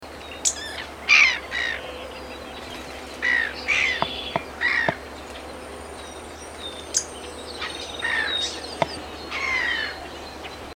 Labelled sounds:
Brown-hooded Gull (Chroicocephalus maculipennis)
- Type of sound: flight call
- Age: adult
- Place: Mostardas, State of Rio Grande do Sul, Brazil
- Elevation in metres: 10
- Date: 2019-11-22 06:30